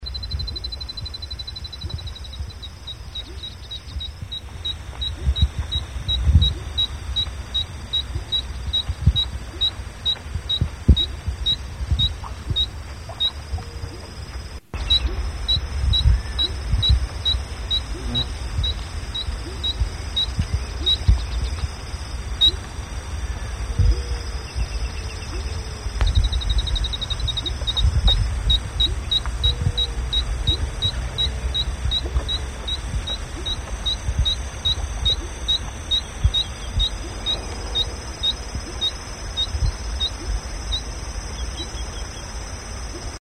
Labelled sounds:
Dwarf Tinamou (Taoniscus nanus)
- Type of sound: call, song
- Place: Tapira, Minas Gerais State, Brazil
- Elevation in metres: 1100
- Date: 2006-09-15 09:00